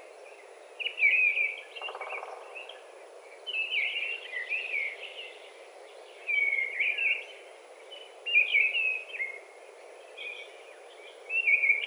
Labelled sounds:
Mistle Thrush (Turdus viscivorus)
- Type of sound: song